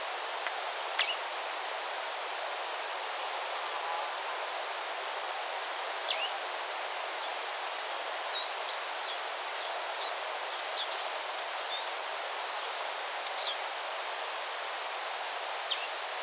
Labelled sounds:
Pallas's Leaf Warbler (Phylloscopus proregulus)
- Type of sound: call
- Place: Baikal Ringing Station, Tankhoy, Irkutsk, Russian Federation
- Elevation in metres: 440
- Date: 2018-05-15 09:48